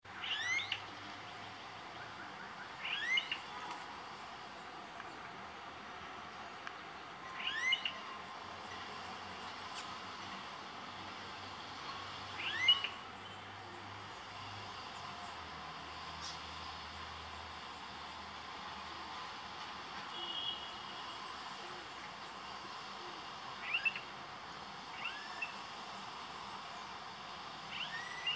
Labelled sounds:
Smooth-billed Ani (Crotophaga ani)
- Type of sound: song
- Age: adult
- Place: Fusagasugá, Cundinamarca, Barrio Manila, Colombia
- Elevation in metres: 1700
- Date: 2021-08-03 14:59
- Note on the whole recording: Four individuals moving among the trees